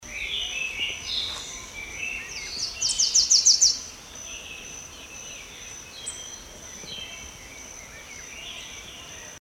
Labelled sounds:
Slate-throated Whitestart (Myioborus miniatus)
- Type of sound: call, song
- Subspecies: sanctaemartae
- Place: Magdalena: San Lorenzo ridge, Sierra Nevada de Santa Marta, Colombia
- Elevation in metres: 1350
- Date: 2007-02-23 16:10
- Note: Humid forest. Krabbe (2008) cut 3. Tape reference: B 469